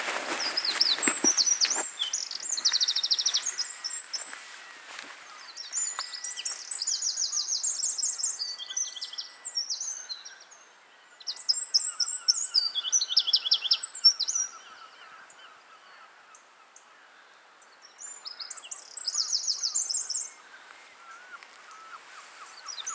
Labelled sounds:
Eurasian Wren (Troglodytes troglodytes)
- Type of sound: song
- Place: Clare, Clare, Ireland
- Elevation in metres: 10
- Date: 2015-08-18 05:58